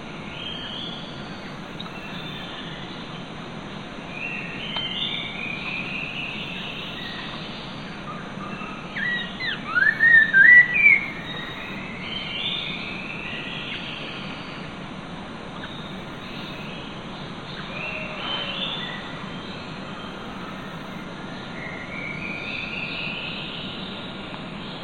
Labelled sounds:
Abbott's Babbler (Malacocincla abbotti)
- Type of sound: song